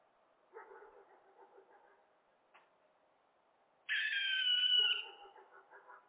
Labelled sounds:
Western Barn Owl (Tyto alba)
- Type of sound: alarm call
- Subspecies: guttata
- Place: Brzezin, pyrzycki, Zachodniopomorskie, Poland
- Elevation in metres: 20
- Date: 2021-04-01 02:00